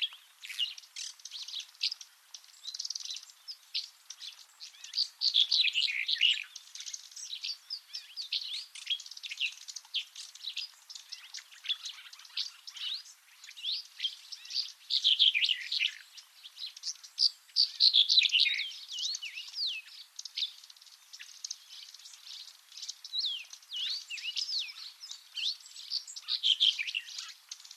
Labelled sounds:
Red-headed Bunting (Emberiza bruniceps)